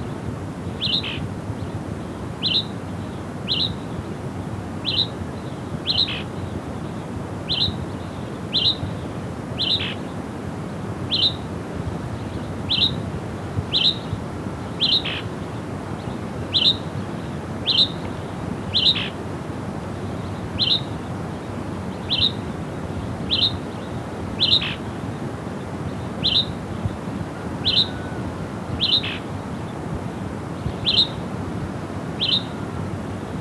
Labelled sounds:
Sierran Elaenia (Elaenia pallatangae)
- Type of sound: dawn song